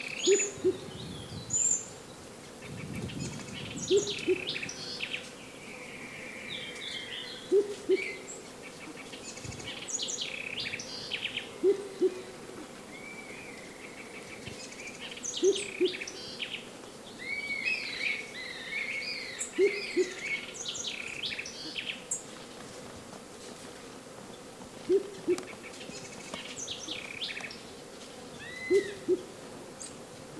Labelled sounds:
Lesson's Motmot (Momotus lessonii)
- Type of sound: song
- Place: Canyon del Sumidero, Chiapas, Mexico
- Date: 2003-04-15 09:45
- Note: ID certainty 100%. (Archiv. tape 167 side B track 12 seq. A)